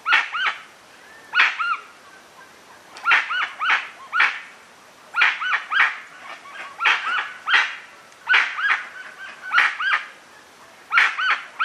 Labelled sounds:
Yungas Guan (Penelope bridgesi)